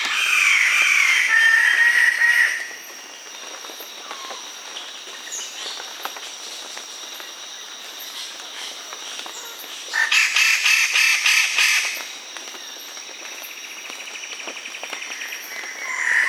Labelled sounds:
Standardwing (Semioptera wallacii)
- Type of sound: song